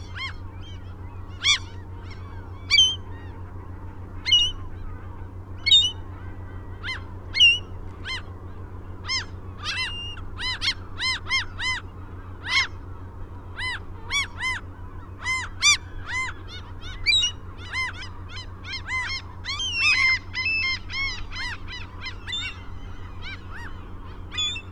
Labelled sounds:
Common Gull (Larus canus)